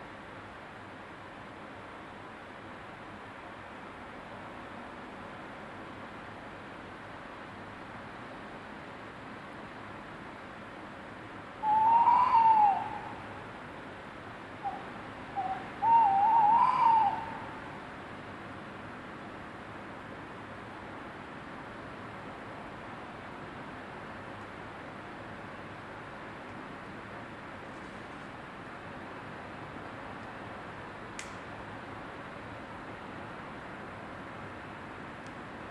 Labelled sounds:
Tawny Owl (Strix aluco)